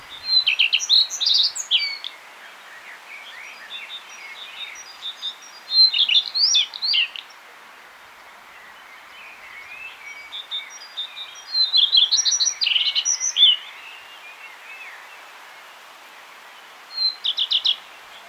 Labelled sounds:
Common Redstart (Phoenicurus phoenicurus)
- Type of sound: song
- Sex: male
- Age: adult
- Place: Kreisfreie Stadt Frankfurt am Main (near Frankfurt am Main), Darmstadt, Hessen, Germany
- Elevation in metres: 120
- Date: 2021-05-25 05:00